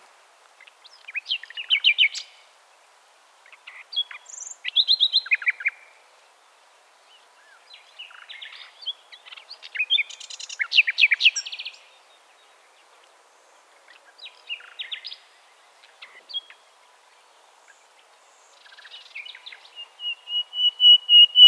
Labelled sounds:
Common Nightingale (Luscinia megarhynchos)
- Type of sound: song
- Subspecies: megarhynchos
- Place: Boujan-sur-Libron, Hérault, Occitanie, France
- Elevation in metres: 60
- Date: 2022-05-14 10:30